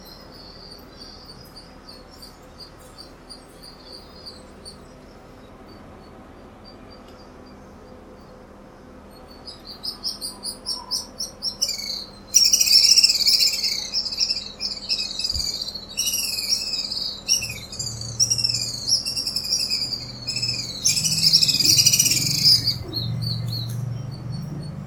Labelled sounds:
House Swift (Apus nipalensis)
- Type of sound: call
- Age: adult, juvenile
- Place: Sekinchan, Selangor, Malaysia
- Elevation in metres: 10
- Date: 2022-08-21 08:00
- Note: nesting